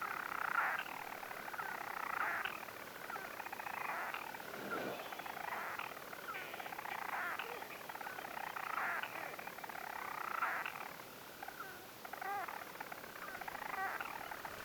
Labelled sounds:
European Storm Petrel (Hydrobates pelagicus)
- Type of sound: call